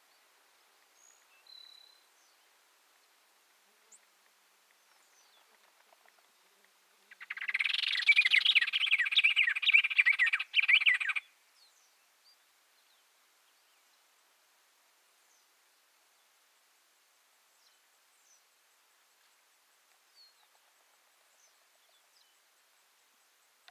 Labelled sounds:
White-rumped Tanager (Cypsnagra hirundinacea)